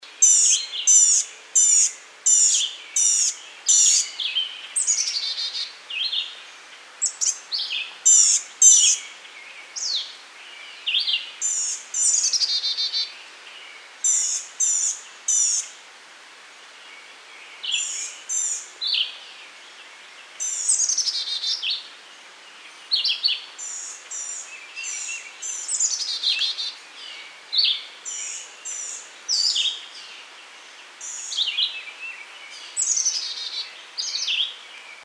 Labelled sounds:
Blue-grey Gnatcatcher (Polioptila caerulea)
- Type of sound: call
- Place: W Lancaster, Lancaster Co., Pennsylvania, United States
- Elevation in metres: 90
- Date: 2013-05-20 11:00
- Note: Response to scold tape from a male (different from ) perched originally about 3m up in understory, but then ascended to about 10m by end of cut. Deciduous second growth woodland